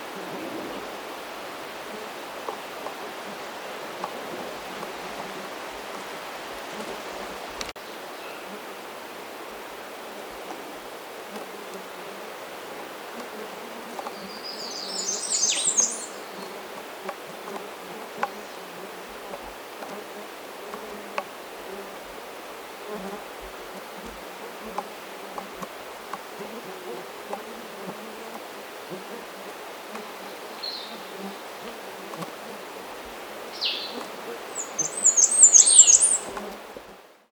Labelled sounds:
Black-and-white Warbler (Mniotilta varia)
- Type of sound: song